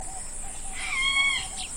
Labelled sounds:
Golden-tailed Woodpecker (Campethera abingoni)
- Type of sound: call
- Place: West Gonja, Northern Region, Ghana
- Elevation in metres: 140
- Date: 2016-11-18 08:00